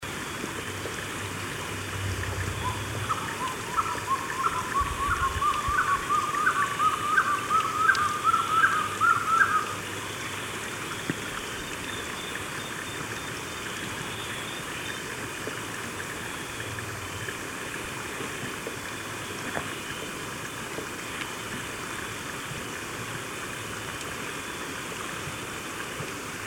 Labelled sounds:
Lyre-tailed Nightjar (Uropsalis lyra)
- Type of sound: song
- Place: Napo: km 11.6 Narupa-Loreto road, Ecuador
- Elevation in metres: 1350
- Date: 1992-10-10 20:45